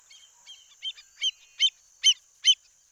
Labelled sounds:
American Avocet (Recurvirostra americana)
- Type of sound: alarm call, flight call
- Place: Mexico City, Federal District, laguna de San Gregorio Atpulco, Mexico
- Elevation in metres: 2200
- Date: 2019-06-16 09:00